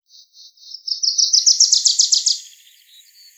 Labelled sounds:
Wilson's Warbler (Cardellina pusilla)
- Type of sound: song
- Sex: male
- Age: adult
- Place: Myrtle Point, Coos County, Oregon, United States
- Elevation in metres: 30
- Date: 2021-04-21 10:44